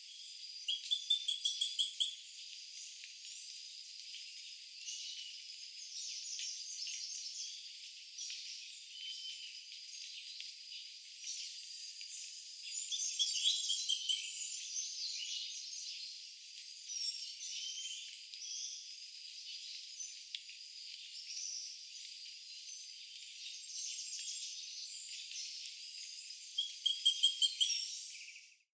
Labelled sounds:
Scale-crested Pygmy Tyrant (Lophotriccus pileatus)
- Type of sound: call
- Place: Mindo, Pichincha, Ecuador
- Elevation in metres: 1200
- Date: 2015-03-18 08:30